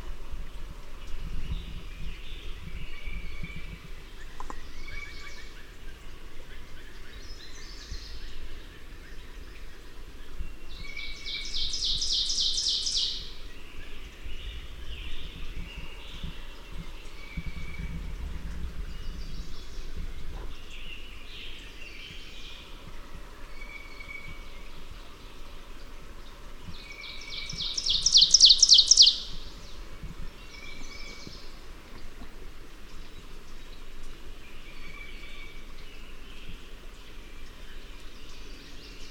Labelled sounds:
Ovenbird (Seiurus aurocapilla)
- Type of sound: song